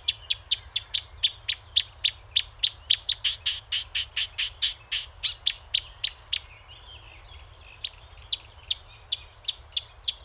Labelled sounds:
Marsh Warbler (Acrocephalus palustris)
- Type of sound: song